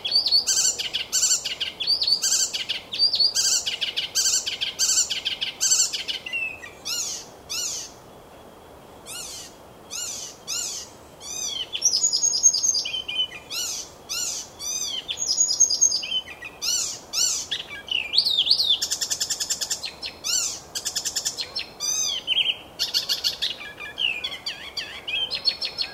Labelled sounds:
Icterine Warbler (Hippolais icterina)
- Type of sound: song